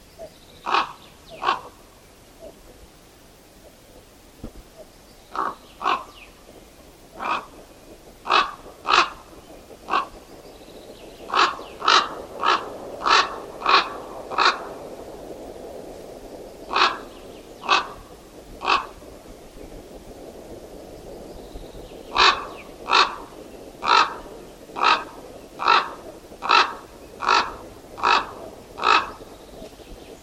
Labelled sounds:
Northern Raven (Corvus corax)
- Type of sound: call